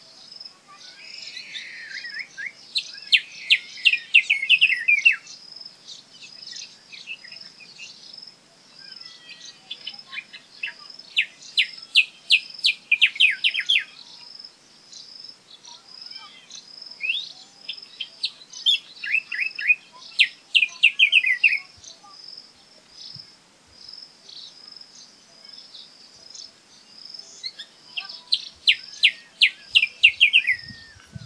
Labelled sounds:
Moustached Grass Warbler (Melocichla mentalis)
- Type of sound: song
- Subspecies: orientalis
- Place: Murraca, Caia, Sofala, Mozambique
- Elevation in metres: 30
- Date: 2016-01-21 07:40